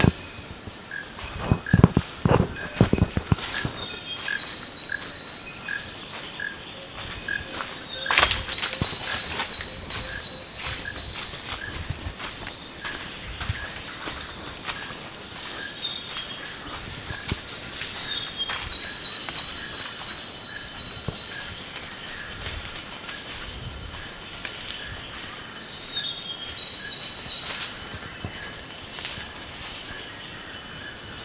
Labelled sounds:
West African Batis (Batis occulta)
- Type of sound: call